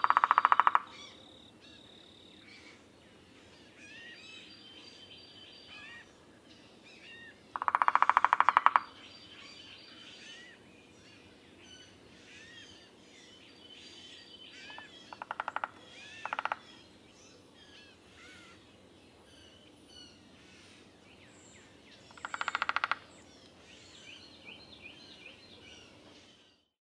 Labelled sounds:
Downy Woodpecker (Dryobates pubescens)
- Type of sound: drumming